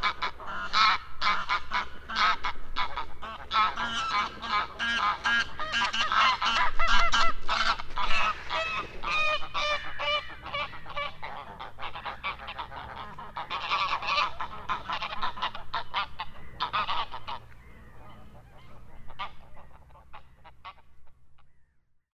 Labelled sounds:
Greylag Goose (Anser anser)